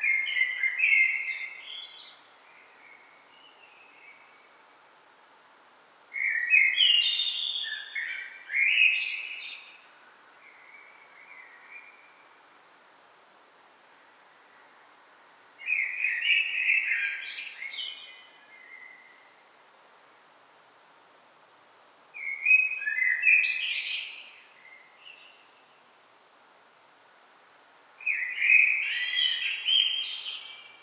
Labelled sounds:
Common Blackbird (Turdus merula)
- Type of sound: song